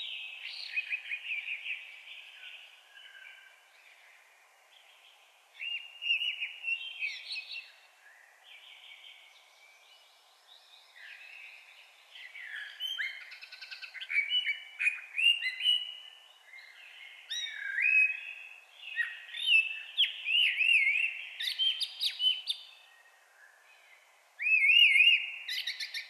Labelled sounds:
Chinese Blackbird (Turdus mandarinus)